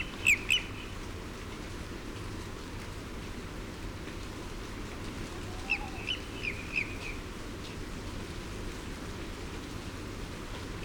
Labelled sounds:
Common Greenshank (Tringa nebularia)
- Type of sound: call
- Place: Dervaig, Argyll and Bute, Scotland, United Kingdom
- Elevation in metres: 0
- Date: 2007-09-11 05:15
- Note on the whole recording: Greenshank call ... not filtered ... parabolic on tripod ... background noise ... mainly wind and rain